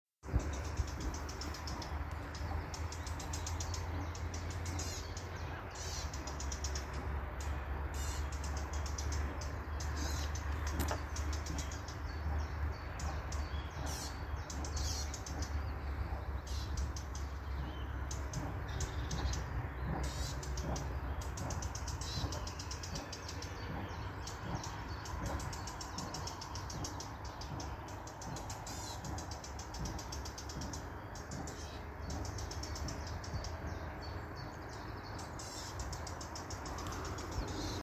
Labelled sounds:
Eurasian Blackcap (Sylvia atricapilla)
- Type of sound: alarm call, call
- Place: Jelsum, Leeuwarden, Friesland, Netherlands
- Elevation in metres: 0
- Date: 2021-05-12 8:42